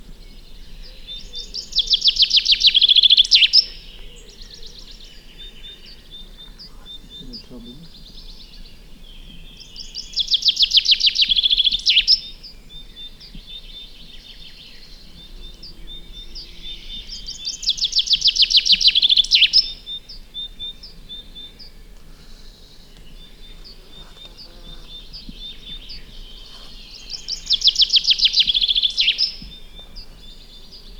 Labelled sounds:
Common Chaffinch (Fringilla coelebs)
- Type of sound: song
- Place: Campoussy, Pyrénées-Orientales, Occitanie, France
- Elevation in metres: 700
- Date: 2017-05-31 10:26
- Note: Zoom H6 - Wildtronics parabole. During a bird training for AFB (French Agency for Biodiversity - Agence française pour la biodiversité)